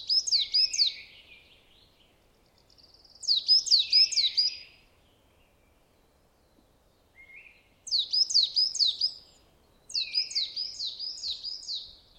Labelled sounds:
Coal Tit (Periparus ater)
- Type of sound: song